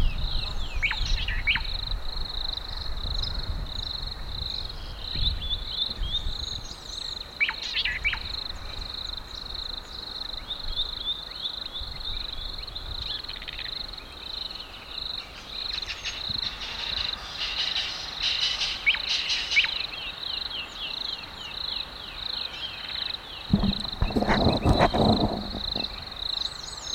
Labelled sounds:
Crimson-breasted Shrike (Laniarius atrococcineus)
- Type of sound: call